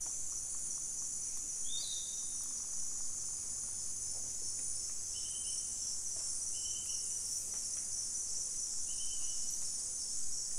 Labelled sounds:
Piratic Flycatcher (Legatus leucophaius)
- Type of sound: call
- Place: Huairapacha, Orellana, Ecuador
- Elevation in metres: 300
- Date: 2014-09-26 17:00
- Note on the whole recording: Bosque colinado